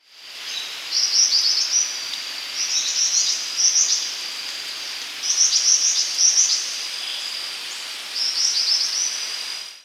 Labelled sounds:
Black-winged Flycatcher-shrike (Hemipus hirundinaceus)
- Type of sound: call
- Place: Gunung Halimun NP, West Java, Indonesia
- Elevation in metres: 1300
- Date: 2015-02-11 09:00